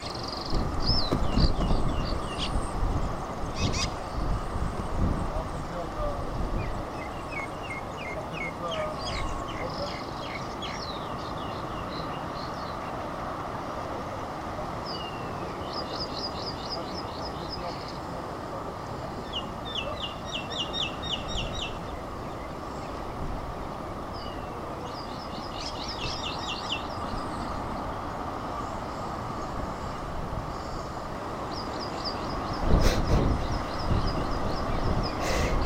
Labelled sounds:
Littoral Rock Thrush (Monticola imerina)
- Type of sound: call
- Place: Anakao, Madagascar
- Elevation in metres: 0
- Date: 2016-11-20 11:30
- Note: The usual area for this species, around the local lodges, but seems to be becoming harder to find, maybe too many cats?